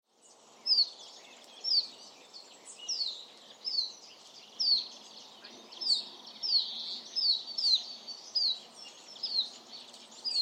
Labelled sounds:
Iberian Chiffchaff (Phylloscopus ibericus)
- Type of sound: call, song
- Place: Camiño das Novais Covas- Vilardesilva, Rubiá, Galicia, Spain
- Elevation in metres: 440
- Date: 2023-04-03 12:00